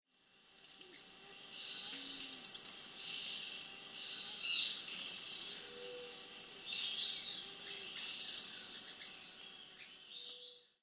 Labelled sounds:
Rufous-winged Tanager (Tangara lavinia)
- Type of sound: call
- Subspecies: lavinia
- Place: Esmeraldas: Playa de Oro, village and vicinity, Río Santiago, Ecuador
- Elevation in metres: 70
- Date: 1997-12-03